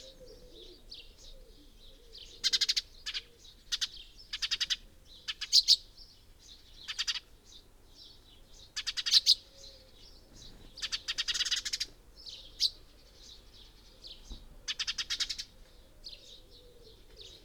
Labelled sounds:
Eurasian Tree Sparrow (Passer montanus)
- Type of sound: call